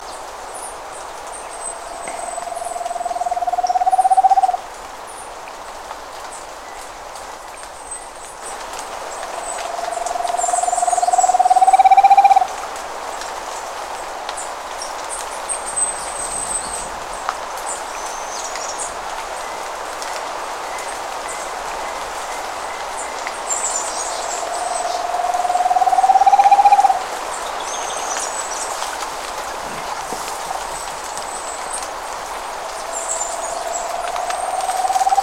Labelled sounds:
Undulated Antpitta (Grallaria squamigera)
- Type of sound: song
- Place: Podocarpus Cajanuma, Loja 2500 -, Ecuador
- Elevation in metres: 3500
- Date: 1993-12-26